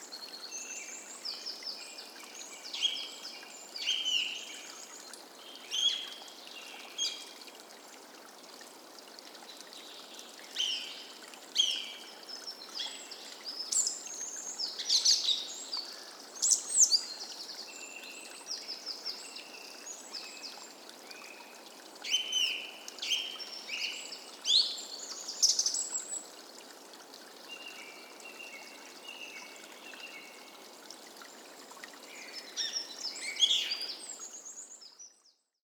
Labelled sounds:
Song Thrush (Turdus philomelos)
- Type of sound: song